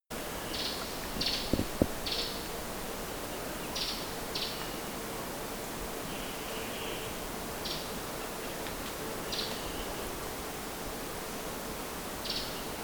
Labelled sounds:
Evergreen Forest Warbler (Bradypterus lopezi)
- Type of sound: call
- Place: Nyamigado camp (and day trips from here), Mafwemiro forest, Mpwapwa, Dodoma Region, Tanzania
- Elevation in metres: 2001
- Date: 2019-06-14 13:53